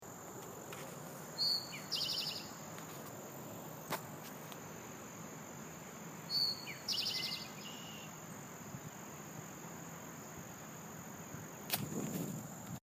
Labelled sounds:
Eastern Towhee (Pipilo erythrophthalmus)
- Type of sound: song
- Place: The Cottages (near Baton Rouge), East Baton Rouge, Louisiana, United States
- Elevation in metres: 10
- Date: 2013-01-29 08:00